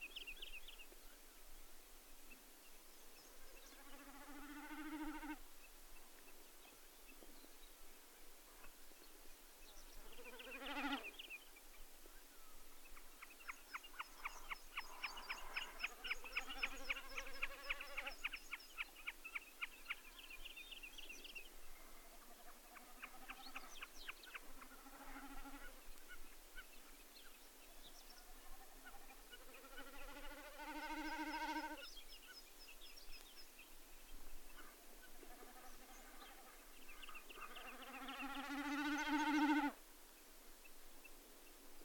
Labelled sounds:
Common Snipe (Gallinago gallinago)